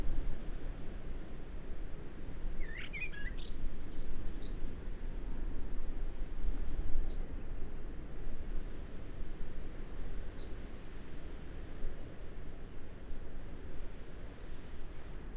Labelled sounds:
Common Blackbird (Turdus merula)
- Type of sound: song
- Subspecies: merula
- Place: Ryedale District, (near Helperthorpe), North Yorkshire, England, United Kingdom
- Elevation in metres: 90
- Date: 2020-04-18 07:46